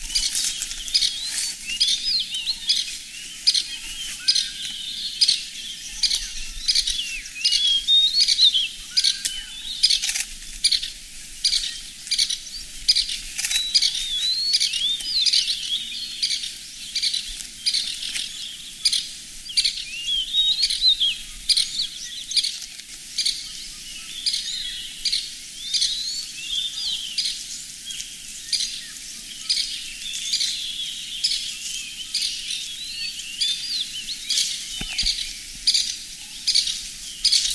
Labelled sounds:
Yellow-crowned Woodpecker (Leiopicus mahrattensis)
- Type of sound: call
- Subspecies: mahrattensis
- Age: adult
- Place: Tmat Boey, Preah Vihear Province, Cambodia
- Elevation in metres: 70
- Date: 2016-03-25 09:00